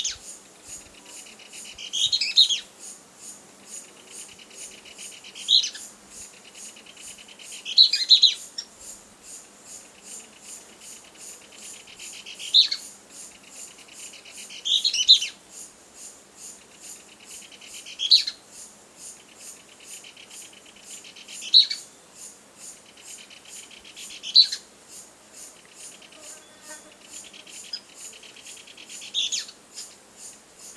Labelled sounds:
Mouse-colored Tyrannulet (Phaeomyias murina)
- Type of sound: song